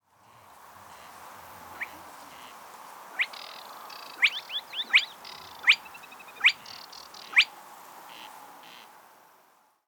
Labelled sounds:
Spotted Crake (Porzana porzana)
- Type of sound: song
- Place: Biebrza, Bagno Ławki (Ławki Swamp), Lower Biebrza Basin, Długa Luka, Poland
- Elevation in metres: 100
- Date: 2021-07-17 10:00